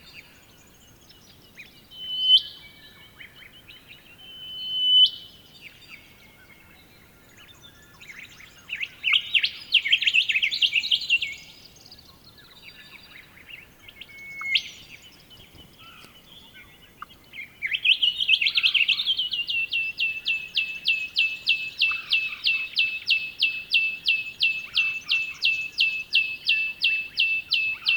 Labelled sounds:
Rufous Whistler (Pachycephala rufiventris)
- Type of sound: dawn song